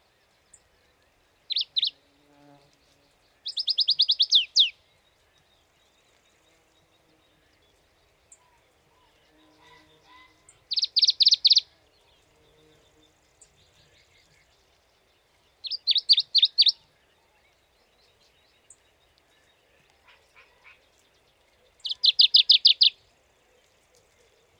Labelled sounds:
Dusky Warbler (Phylloscopus fuscatus)
- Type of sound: song